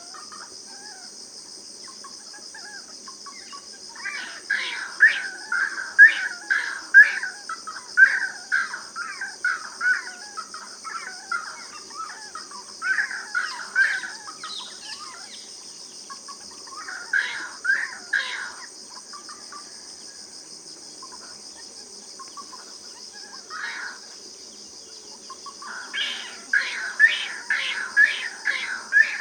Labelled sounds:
Pale-vented Bush-hen (Amaurornis moluccana)
- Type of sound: call